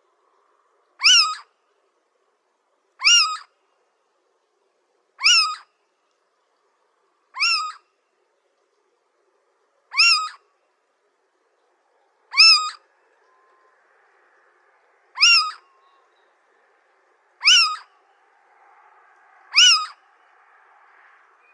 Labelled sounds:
Little Owl (Athene noctua)